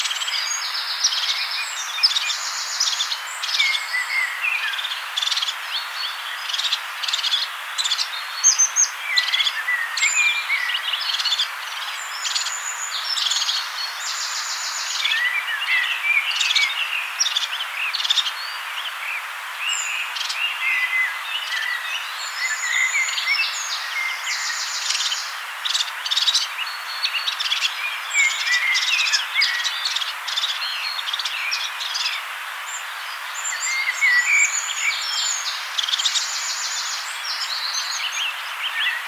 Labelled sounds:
European Crested Tit (Lophophanes cristatus)
- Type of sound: call
- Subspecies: mitratus
- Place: Baden-Württemberg (near Feldberg (Schwarzwald)), Freiburg, Baden-Württemberg, Germany
- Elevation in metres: 1400
- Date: 2017-06-08 06:30